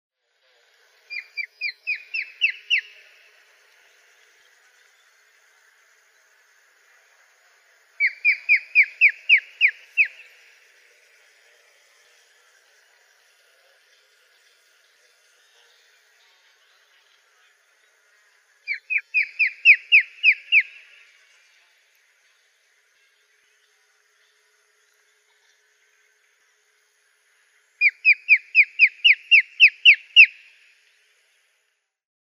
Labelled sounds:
Western Osprey (Pandion haliaetus)
- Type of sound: call
- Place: Scrub Ridge Trail, Merritt Island NWR, Brevard County, Florida, United States
- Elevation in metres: 0
- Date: 2013-08-06 08:56
- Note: flying over Bald Eagle